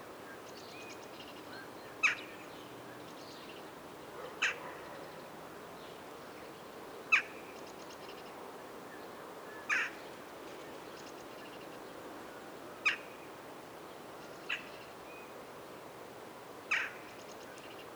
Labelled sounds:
Western Jackdaw (Coloeus monedula)
- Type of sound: call